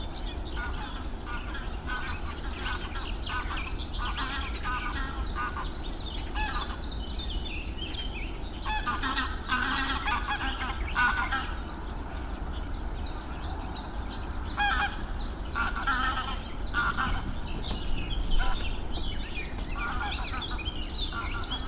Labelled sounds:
Greylag Goose (Anser anser)
- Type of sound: flight call
- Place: Linden, Cuijk, Noord-Brabant, Netherlands
- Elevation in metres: 10
- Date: 2021-04-29 06:48